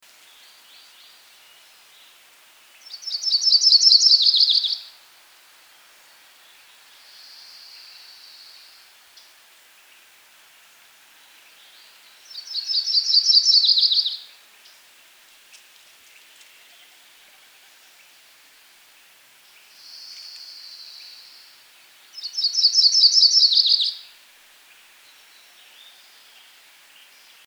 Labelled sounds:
Myrtle Warbler (Setophaga coronata)
- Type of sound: song
- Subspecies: hooveri
- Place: Kincaid Park, Anchorage, Alaska, United States
- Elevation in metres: 70
- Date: 2015-05-27 08:42